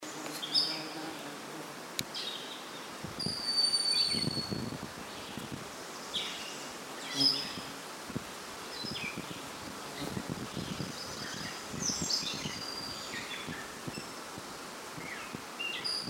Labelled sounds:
Broad-winged Hawk (Buteo platypterus)
- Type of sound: call
- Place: Caroline (near Brooktondale), Tompkins County, New York, United States
- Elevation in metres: 460
- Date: 2019-06-07 09:30